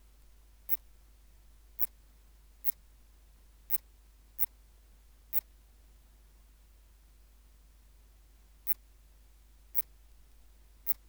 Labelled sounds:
Mediterranean Katydid (Phaneroptera nana)
- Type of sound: ? calling song